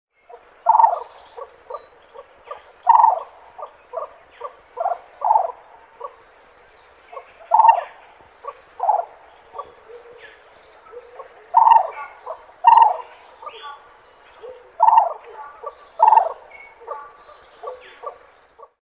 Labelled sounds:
Scaled Dove (Columbina squammata)
- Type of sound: call
- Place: San Pablo marsh, Carabobo, Venezuela
- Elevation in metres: 0
- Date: 1996-07-27 09:00
- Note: ID certainty 100%. (Archiv. tape 46 side A track 37 seq. A)